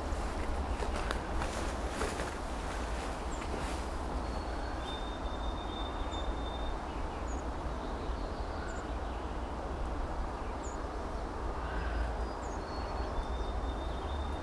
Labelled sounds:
White-throated Sparrow (Zonotrichia albicollis)
- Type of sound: song